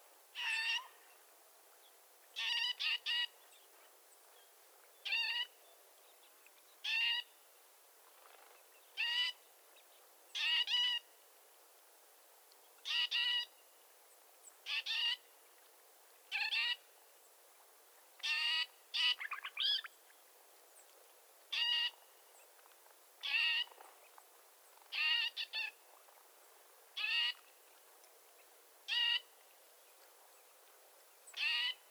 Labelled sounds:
Loggerhead Shrike (Lanius ludovicianus)
- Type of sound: song